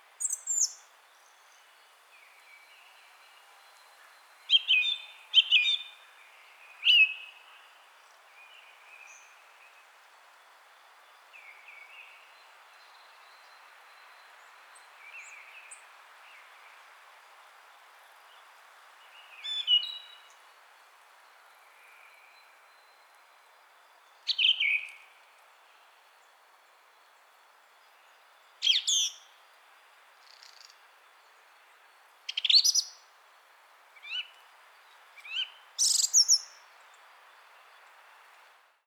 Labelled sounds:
Song Thrush (Turdus philomelos)
- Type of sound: song